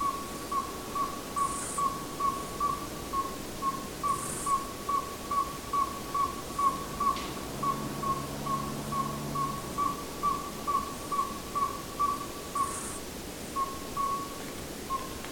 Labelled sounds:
Northern Saw-whet Owl (Aegolius acadicus)